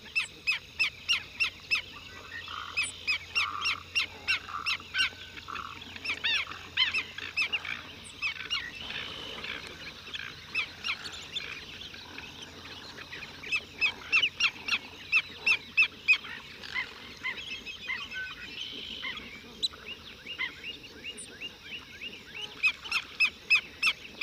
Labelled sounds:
Greater Yellowlegs (Tringa melanoleuca)